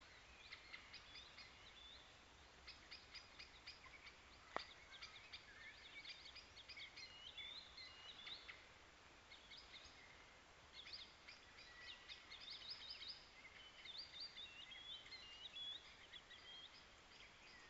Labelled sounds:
Green Sandpiper (Tringa ochropus)
- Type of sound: flight call
- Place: Poretskiy rayon, Chuvashia, Russian Federation
- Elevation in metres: 80
- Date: 2013-04-20 20:30